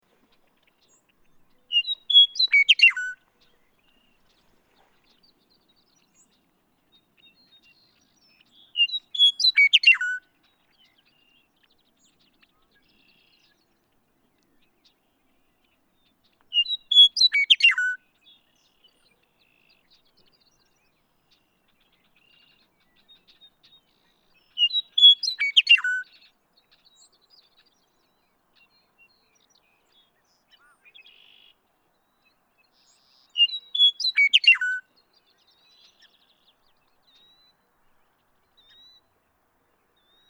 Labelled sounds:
Western Meadowlark (Sturnella neglecta)
- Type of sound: song
- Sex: male
- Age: adult
- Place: Victor Township (near Leland), DeKalb County, Illinois, United States
- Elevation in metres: 220
- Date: 2021-04-11 08:59